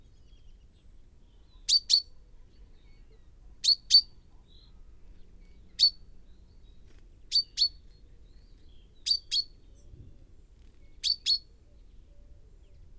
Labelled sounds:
Common Chaffinch (Fringilla coelebs)
- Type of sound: call
- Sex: female
- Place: Ryedale (near West Lutton), North Yorkshire, England, United Kingdom
- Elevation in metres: 100
- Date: 2015-02-08 07:36
- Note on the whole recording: Female chaffinch call ... not filtered ... parabolic ... two males in close attendance